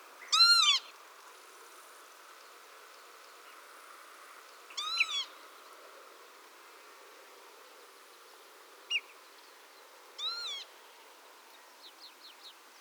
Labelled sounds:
Northern Lapwing (Vanellus vanellus)
- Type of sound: call
- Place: Yakutsk, Gorod Yakutsk, Sakha (Yakutiya) Republits, Russian Federation
- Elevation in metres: 120
- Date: 2017-07-02 14:00